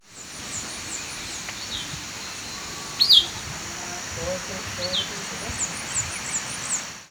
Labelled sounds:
Thick-billed Euphonia (Euphonia laniirostris)
- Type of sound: song
- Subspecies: crassirostris
- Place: Cacique Térama Natural reserve, vereda Térama, El Peñón, Cundinamarca, Colombia
- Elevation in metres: 1500
- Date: 2021-05-09 06:05